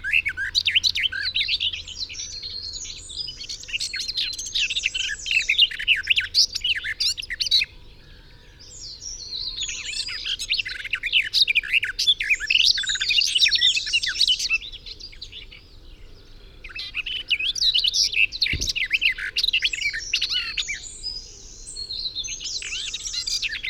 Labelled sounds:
Garden Warbler (Sylvia borin)
- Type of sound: song